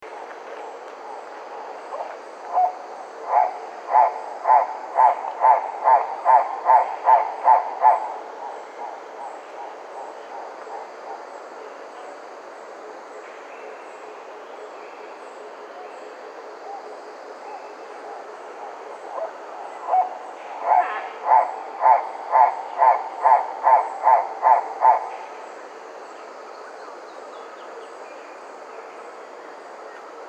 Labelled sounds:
Fischer's Turaco (Tauraco fischeri)
- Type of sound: song
- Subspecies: fischeri
- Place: Amani Forest Reserve, Road to Amani from Muheza, Tanga Region, Tanzania
- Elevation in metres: 420
- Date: 2017-10-18 08:30